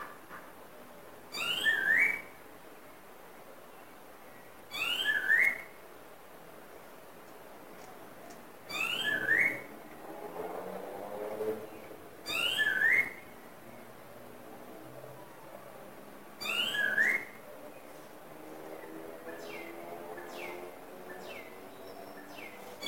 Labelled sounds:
Clay-colored Thrush (Turdus grayi)
- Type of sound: alarm call